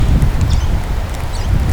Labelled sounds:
Pallas's Leaf Warbler (Phylloscopus proregulus)
- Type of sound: call
- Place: Hörte, Gotland, Sweden
- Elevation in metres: 0
- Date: 2013-10-30 10:30